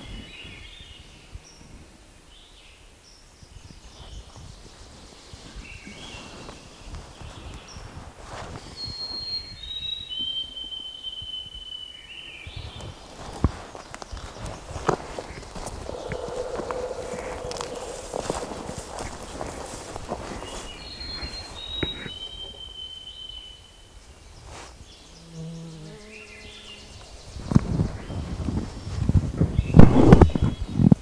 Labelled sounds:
White-throated Sparrow (Zonotrichia albicollis)